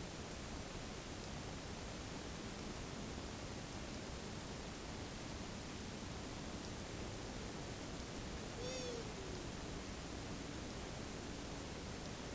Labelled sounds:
Long-eared Owl (Asio otus)
- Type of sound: song